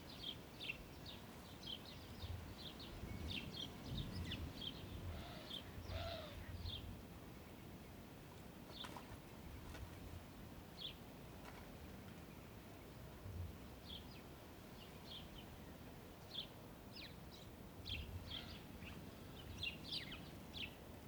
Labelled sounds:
House Sparrow (Passer domesticus)
- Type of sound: call